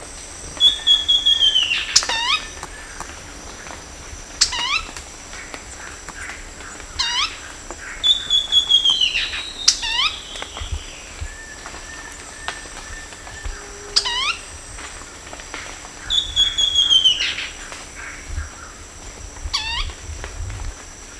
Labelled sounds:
Ruddy Spinetail (Synallaxis rutilans)
- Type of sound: call
- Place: Noel Kempff Mercado National Park, Lago Caiman, Bolivia
- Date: 2002-12-11 07:18
- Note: Perch height 2 m. Distance to mike: 10 m. calls by a single adult. Habitat: Evergreen lowland forest, Seasonally flooded forest. Ref: NKM15A360